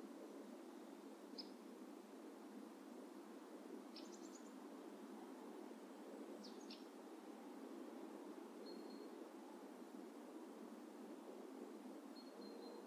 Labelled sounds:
Great Spotted Woodpecker (Dendrocopos major)
- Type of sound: alarm call